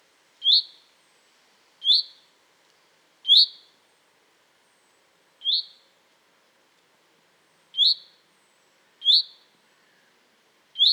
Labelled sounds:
Common Chaffinch (Fringilla coelebs)
- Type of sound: "huit call", alarm call
- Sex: male
- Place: Parc de Saint-Cloud (near Saint-Cloud), Hauts-de-Seine, Île-de-France, France
- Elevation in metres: 130
- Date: 2019-07-28 07:30